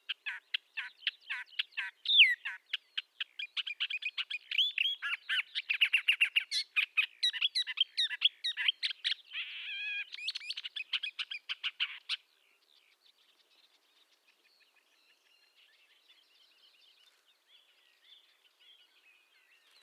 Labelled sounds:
Thick-billed Warbler (Arundinax aedon)
- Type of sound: song